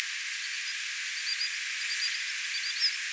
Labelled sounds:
Common Sandpiper (Actitis hypoleucos)
- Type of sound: call
- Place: Baikal Ringing Station, Tankhoy, Irkutsk, Russian Federation
- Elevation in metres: 440
- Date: 2018-05-23 17:07